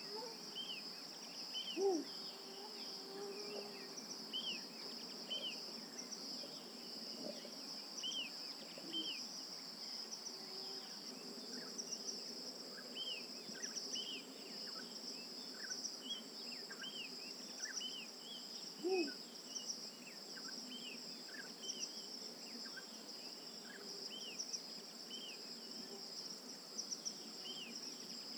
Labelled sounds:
Greyish Eagle-Owl (Bubo cinerascens)
- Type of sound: call